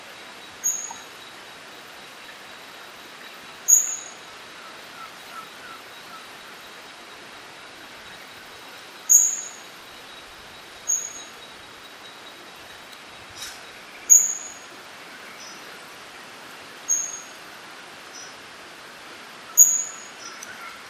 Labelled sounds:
Buff-throated Saltator (Saltator maximus)
- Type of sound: call
- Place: Porto Franco, Maranhão Ecopousada Brasil, Brazil
- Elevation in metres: 280
- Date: 2019-07-13 10:22